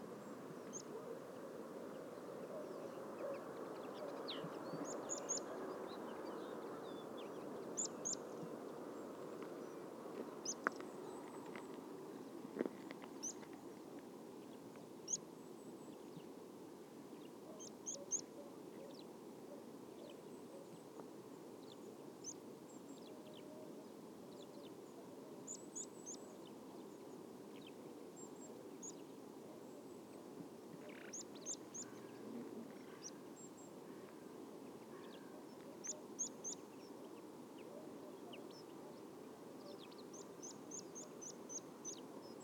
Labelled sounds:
Meadow Pipit (Anthus pratensis)
- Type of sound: flight call
- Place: Arrondissement de Poitiers (near Beaumont Saint-Cyr), Vienne, Nouvelle-Aquitaine, France
- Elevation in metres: 130
- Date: 2016-10-29 09:18